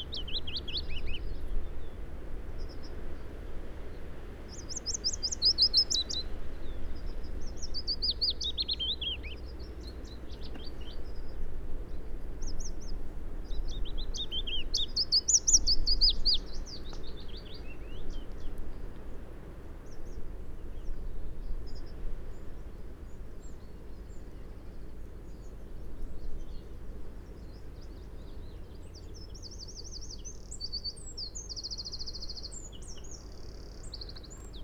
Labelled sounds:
Willow Warbler (Phylloscopus trochilus)